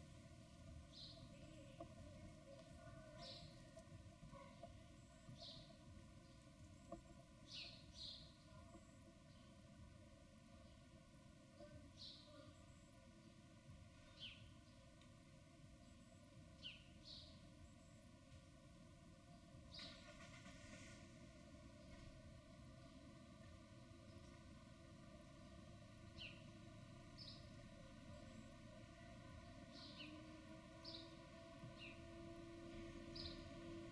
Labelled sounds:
House Sparrow (Passer domesticus)